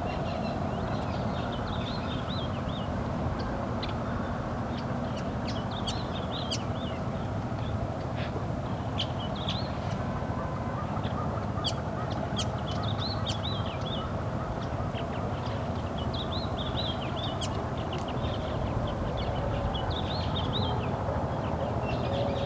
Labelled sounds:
Northern Crombec (Sylvietta brachyura)